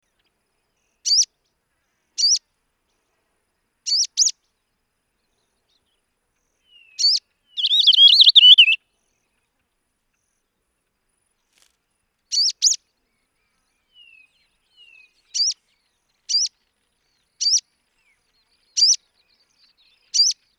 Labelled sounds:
Ashy Cisticola (Cisticola cinereolus)
- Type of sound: call, song
- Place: Awash National Park, Ethiopia
- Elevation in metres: 1000
- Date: 2014-12-23 17:00
- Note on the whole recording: natural vocalization; song and calls from a bird perched high in a large bush in somewhat open thornscrub adjacent to tall grassland